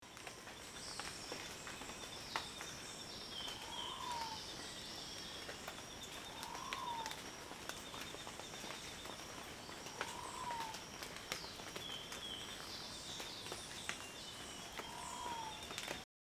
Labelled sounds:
Ruddy Pigeon (Patagioenas subvinacea)
- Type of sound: call
- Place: Cerro Humo, Paria Peninsula, Venezuela
- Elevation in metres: 700
- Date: 2014-07-31 15:00
- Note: bird calls from the canopy of a bigger tree in secondary forest - rainfall